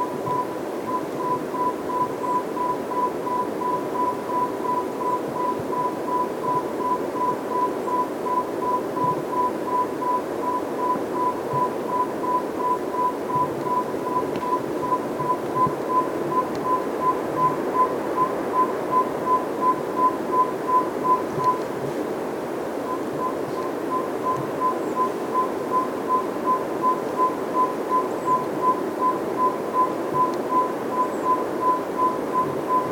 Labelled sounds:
Northern Saw-whet Owl (Aegolius acadicus)